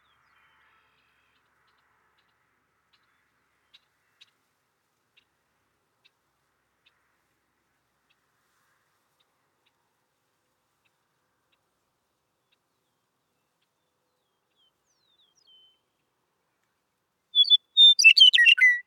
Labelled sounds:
Western Meadowlark (Sturnella neglecta)
- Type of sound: song